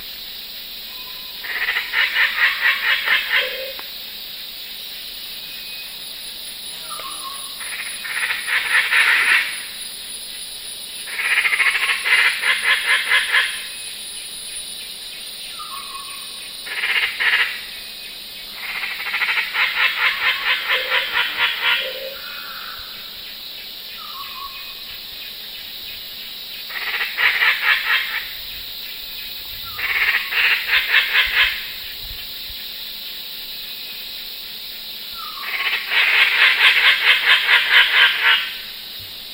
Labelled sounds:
Bornean Black Magpie (Platysmurus aterrimus)
- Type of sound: call, song
- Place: Borneo Rainforest Lodge, Danum Valley, Sabah, Borneo, Malaysia
- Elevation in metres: 170
- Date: 2015-11-13 09:00